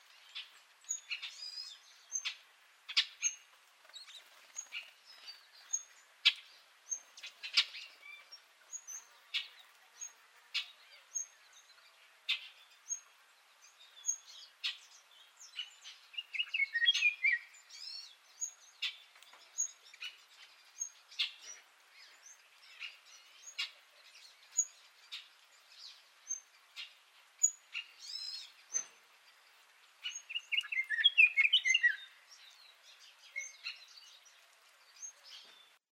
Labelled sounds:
Scott's Oriole (Icterus parisorum)